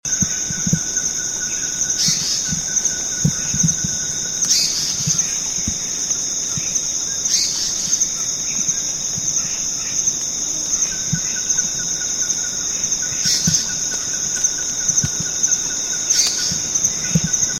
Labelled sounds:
Red-bellied Paradise Flycatcher (Terpsiphone rufiventer)
- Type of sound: call
- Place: Gamba area, Gabon